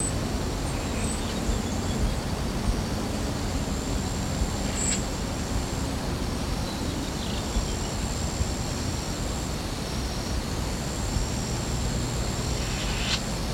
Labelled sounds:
Red-eared Parrotfinch (Erythrura coloria)
- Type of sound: call
- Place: Mount Kitanglad Range Natural Park (near Malaybalay City), Bukidnon, Northern Mindanao, Philippines
- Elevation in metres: 1700
- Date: 1997-02-05 08:00